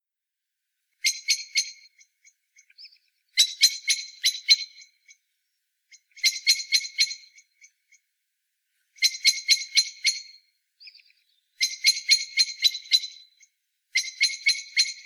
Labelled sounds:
Common Blackbird (Turdus merula)
- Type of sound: call
- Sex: male
- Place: Essen-Werden, Ruhrgebiet, Nordrhein-Westfalen, Germany
- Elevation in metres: 90
- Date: 2016-02-13 06:34